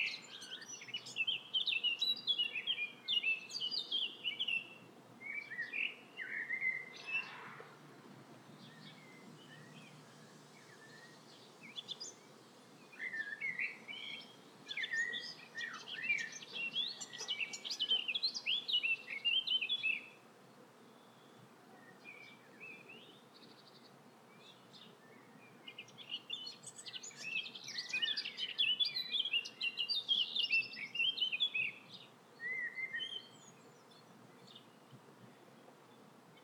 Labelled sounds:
Common Blackbird (Turdus merula)
- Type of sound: song